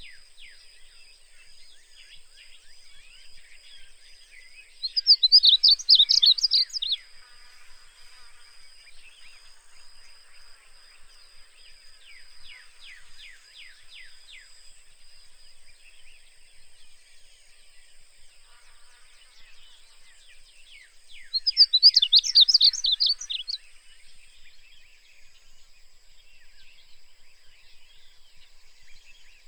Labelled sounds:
Painted Bunting (Passerina ciris)
- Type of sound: song